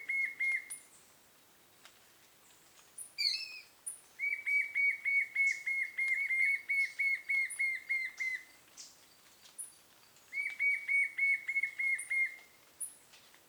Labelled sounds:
White-shouldered Fire-eye (Pyriglena leucoptera)